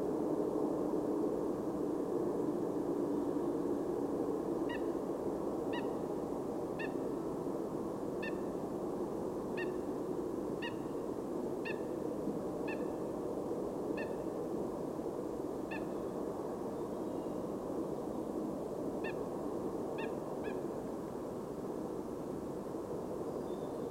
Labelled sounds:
Eurasian Coot (Fulica atra)